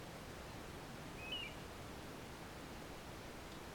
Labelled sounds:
European Golden Plover (Pluvialis apricaria)
- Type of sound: nocturnal flight call
- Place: Great Britain (near London), Greater London, England, United Kingdom
- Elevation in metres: 70
- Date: 2020-12-07 05:00